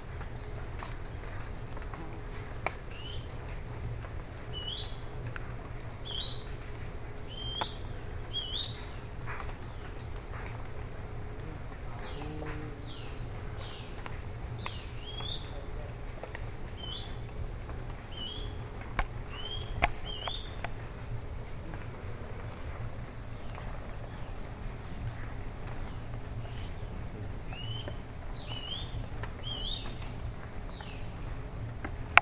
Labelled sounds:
Grey-crowned Flatbill (Tolmomyias poliocephalus)
- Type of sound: song